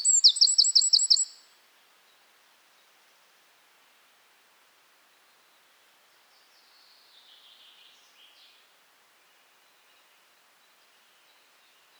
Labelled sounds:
Eurasian Wren (Troglodytes troglodytes)
- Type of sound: song